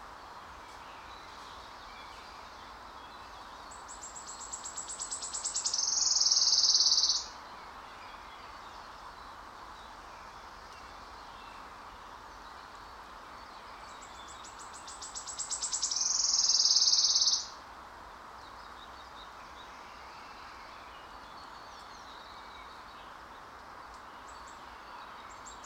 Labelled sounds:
Wood Warbler (Phylloscopus sibilatrix)
- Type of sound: song